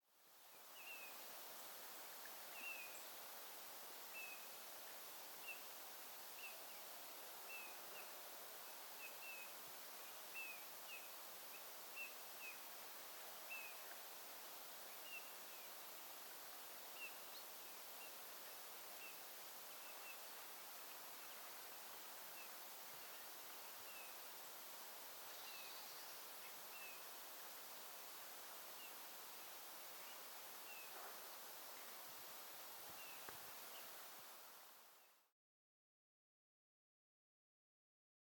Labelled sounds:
Eurasian Bullfinch (Pyrrhula pyrrhula)
- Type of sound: call, flight call
- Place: Hällögern; Västerbotten, Sweden
- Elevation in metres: 0
- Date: 2021-09-29 10:00
- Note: Migrating birds on passage